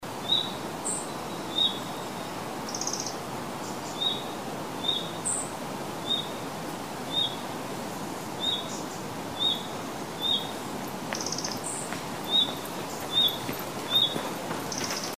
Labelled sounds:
Red-breasted Flycatcher (Ficedula parva)
- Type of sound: alarm call, call
- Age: juvenile
- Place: Biryulevo Vostochnoye (near Moskva), Moskva, Moscow, Russian Federation
- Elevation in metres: 180
- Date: 2019-06-24 10:30
- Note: It was a juvenile